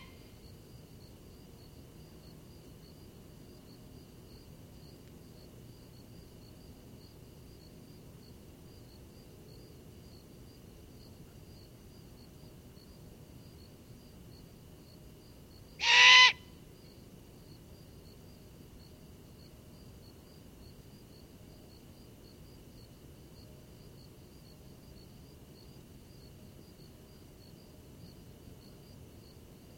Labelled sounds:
Great Horned Owl (Bubo virginianus)
- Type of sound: begging call